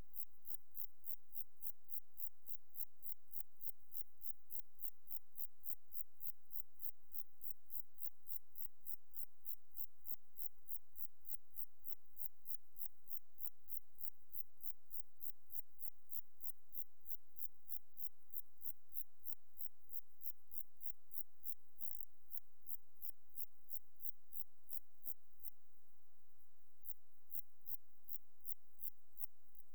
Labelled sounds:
Basque Bush-cricket (Zeuneriana abbreviata)
- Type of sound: calling song